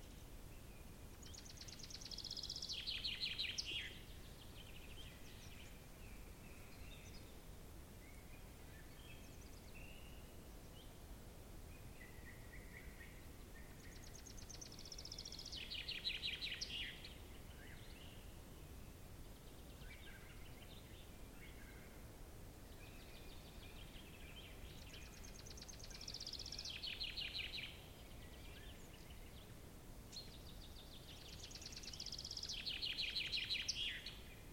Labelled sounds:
Common Chaffinch (Fringilla coelebs)
- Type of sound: song